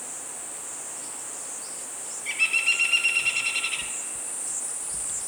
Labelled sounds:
Common Flameback (Dinopium javanense)
- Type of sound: call
- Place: Mae Ping National Park (Thung Kik), Li District, Lamphun, Thailand
- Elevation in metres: 550
- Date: 2014-03-08 17:00
- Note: One in tall tree, in recently burned, tall deciduous forest along Thung Kik Road